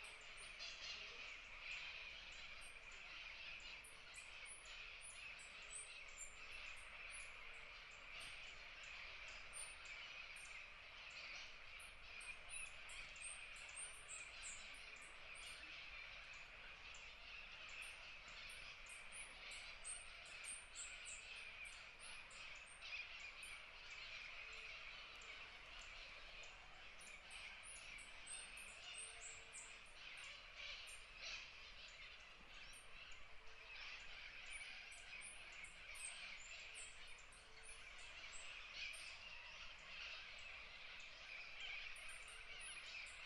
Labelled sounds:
Mitred Parakeet (Psittacara mitratus)
- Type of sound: call